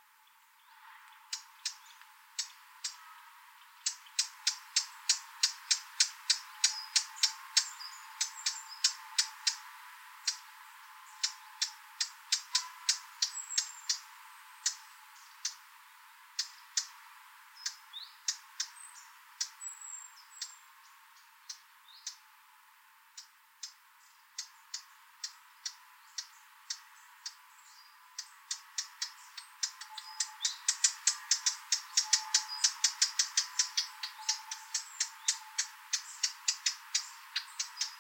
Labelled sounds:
Eurasian Wren (Troglodytes troglodytes)